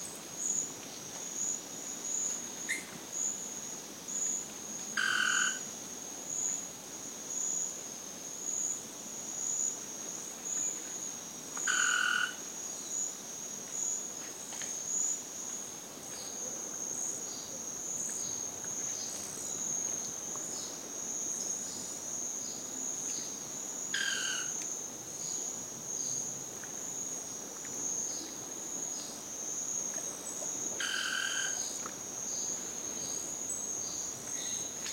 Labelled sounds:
Northern Bentbill (Oncostoma cinereigulare)
- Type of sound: call